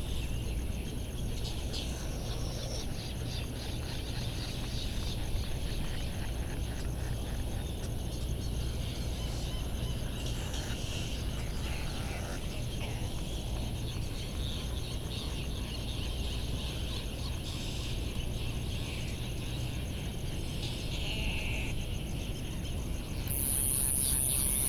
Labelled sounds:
Bonin Petrel (Pterodroma hypoleuca)